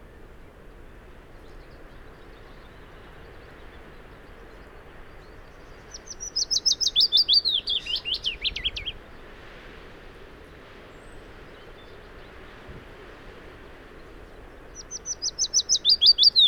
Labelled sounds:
Willow Warbler (Phylloscopus trochilus)
- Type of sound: song